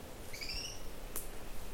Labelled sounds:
Drab-breasted Bamboo Tyrant (Hemitriccus diops)
- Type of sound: song
- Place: Trilha do Jacu, Santa Rita, Teresópolis, Brazil
- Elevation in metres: 850
- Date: 2017-09-17 09:30